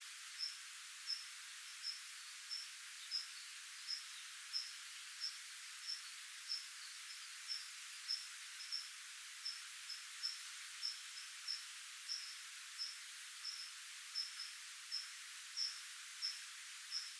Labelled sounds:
Black Redstart (Phoenicurus ochruros)
- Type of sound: alarm call
- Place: East of awo-Senioren Haunstetten - near Augsburg, Germany
- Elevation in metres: 500
- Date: 2015-06-11 16:30